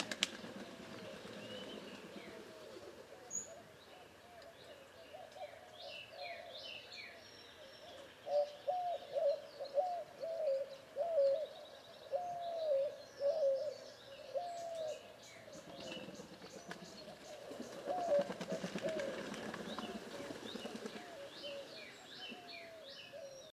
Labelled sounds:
Band-tailed Pigeon (Patagioenas fasciata)